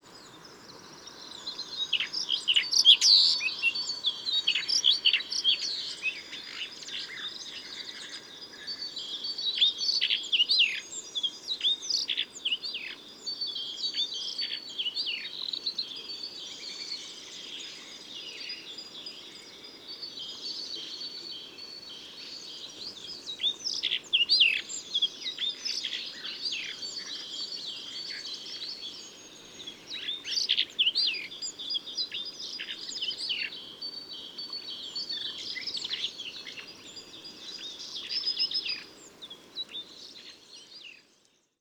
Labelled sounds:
Blue Rock Thrush (Monticola solitarius)
- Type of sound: song
- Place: PN de Monfrague, Extremadura, Spain
- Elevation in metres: 280
- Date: 2013-04-03 09:00